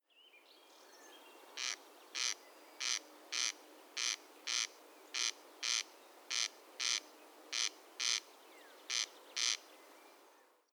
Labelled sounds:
Corn Crake (Crex crex)
- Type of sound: song
- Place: Gmina Wyry (near Gostyn), Mikołów County, Silesian Voivodeship, Poland
- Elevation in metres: 240
- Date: 2020-06-14 20:45